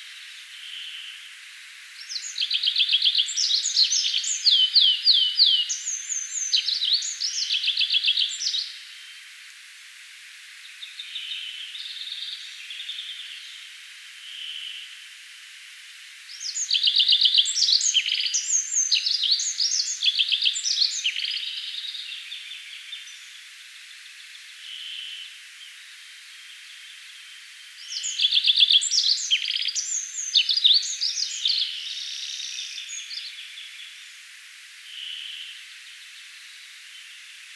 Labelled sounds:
Olive-backed Pipit (Anthus hodgsoni)
- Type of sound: song